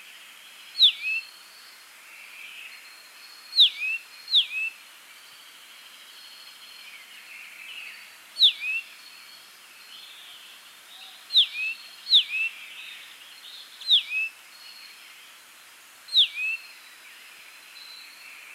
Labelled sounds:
Sombre Hummingbird (Eupetomena cirrochloris)
- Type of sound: dawn song